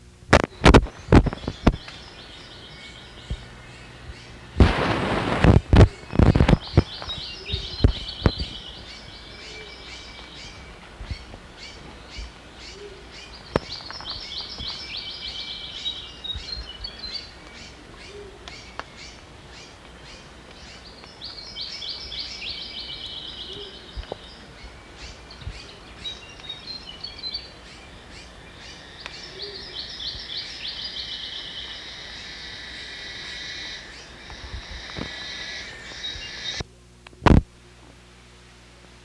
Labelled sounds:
Smoky Robin (Peneothello cryptoleuca)
- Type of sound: song